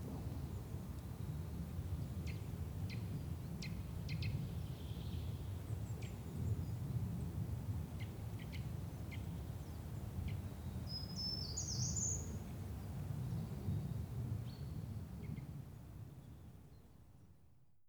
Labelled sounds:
Short-toed Treecreeper (Certhia brachydactyla)